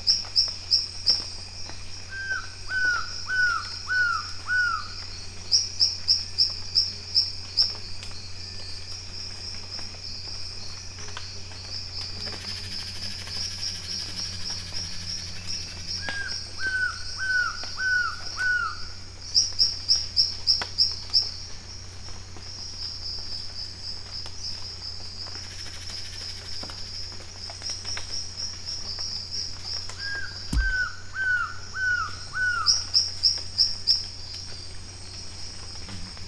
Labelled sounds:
Black-throated Trogon (Trogon rufus)
- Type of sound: song